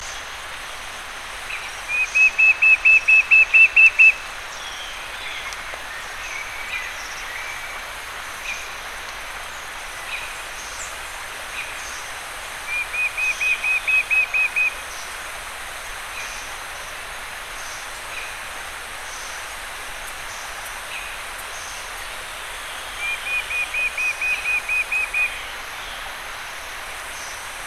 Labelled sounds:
White-shouldered Fire-eye (Pyriglena leucoptera)
- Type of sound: song
- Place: Boa Nova humid area, Bahia, Brazil
- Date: 2004-02-04 17:30
- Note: ID certainty 100%. (Archiv. tape 307 side A track 34 seq. A)